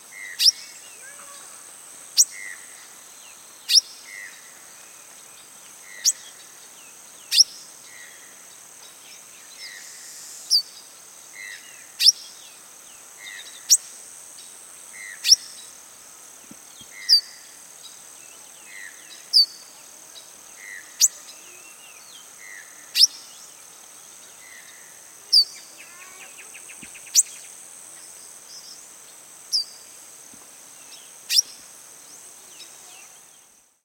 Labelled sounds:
Red-breasted Blackbird (Leistes militaris)
- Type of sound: call